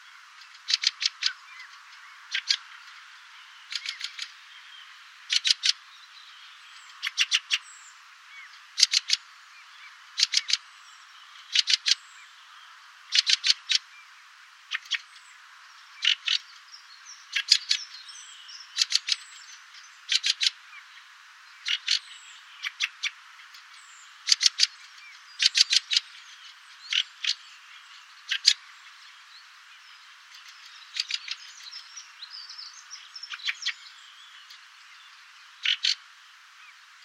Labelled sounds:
Fieldfare (Turdus pilaris)
- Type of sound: call
- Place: Balsfjord kommune, Troms, Norway
- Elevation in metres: 30
- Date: 2008-05-09 06:30